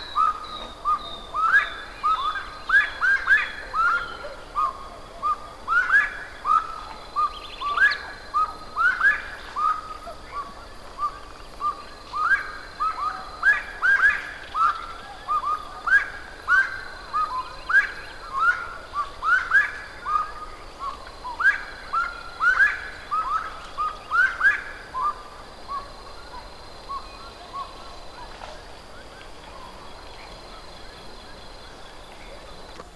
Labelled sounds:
Slaty-breasted Wood Rail (Aramides saracura)
- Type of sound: ID certainty 100%. (Archiv. tape 336 side A track 18 seq. B)